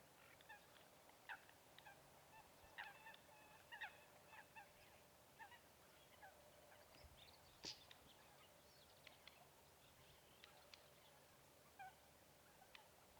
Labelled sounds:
Eurasian Coot (Fulica atra)
- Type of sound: call